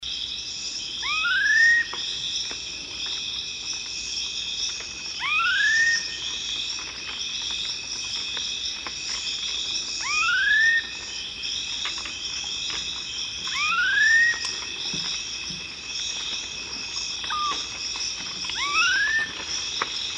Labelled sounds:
Black-faced Cotinga (Conioptilon mcilhennyi)
- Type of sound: call, song
- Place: Reserva Extrativista Alto Juruá. Lago Ceará, Brazil
- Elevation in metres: 225
- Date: 1999-09-22 7:55
- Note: Várzea / transitional forest